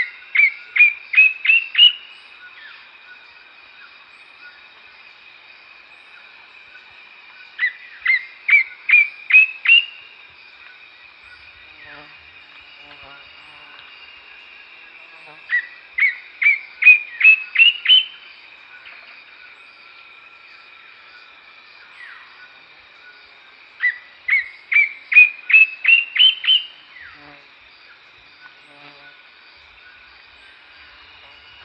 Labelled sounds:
Black Antbird (Cercomacroides serva)